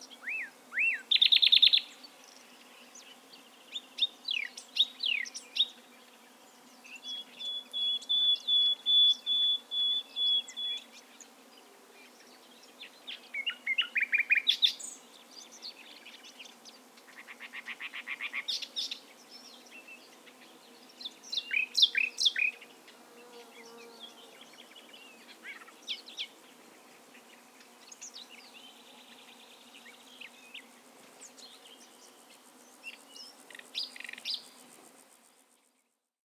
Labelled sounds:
Common Nightingale (Luscinia megarhynchos)
- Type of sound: song